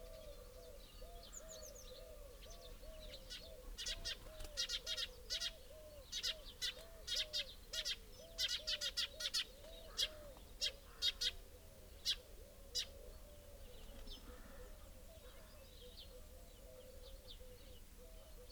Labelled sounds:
Eurasian Tree Sparrow (Passer montanus)
- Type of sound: call
- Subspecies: montanus
- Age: adult
- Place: Ryedale District, (near Helperthorpe), North Yorkshire, England, United Kingdom
- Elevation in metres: 80
- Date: 2021-01-31 07:41
- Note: Tree sparrow call ... dpa 4060s to twigs to Zoom H5 ... not edited ... background noise